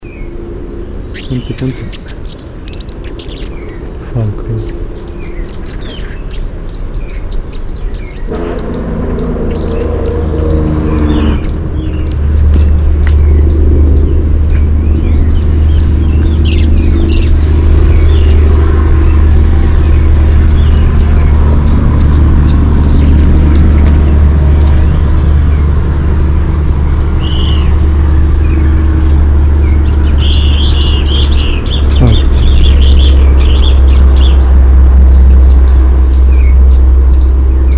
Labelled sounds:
Scaly-breasted Hummingbird (Phaeochroa cuvierii)
- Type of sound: song
- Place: Sendero Heliconia, Pozo Azul, La Virgen Sarapiqui, Heredia, Costa Rica
- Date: 2010-06-18 6:52